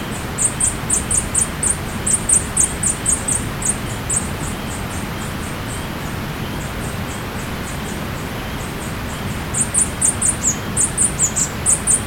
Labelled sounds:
Violet-headed Hummingbird (Klais guimeti)